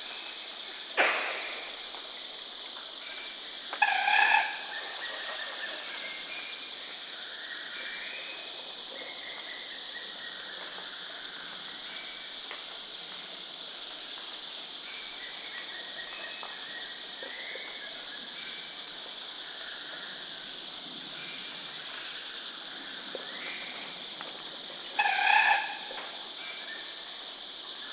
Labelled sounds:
African Broadbill (Smithornis capensis)
- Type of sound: display